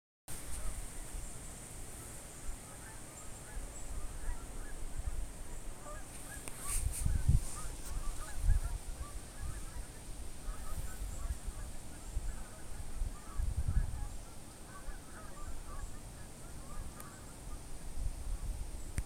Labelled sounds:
Canada Goose (Branta canadensis)
- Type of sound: flight call
- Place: Les Laurentides Regional County Municipality (near Val-David), Laurentides, Quebec, Canada
- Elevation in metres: 400
- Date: 2022-09-15 10:30